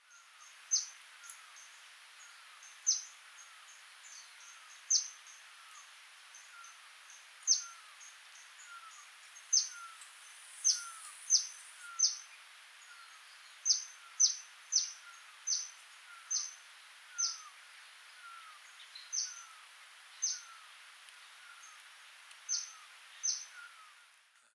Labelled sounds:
Yellow-bellied Fantail (Chelidorhynx hypoxanthus)
- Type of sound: call
- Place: Phou Sam Soum, Xiangkhouang, Laos
- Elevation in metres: 2400
- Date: 2021-01-18 15:50